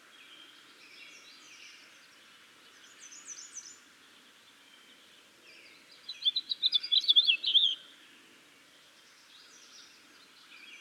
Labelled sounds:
House Finch (Haemorhous mexicanus)
- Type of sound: song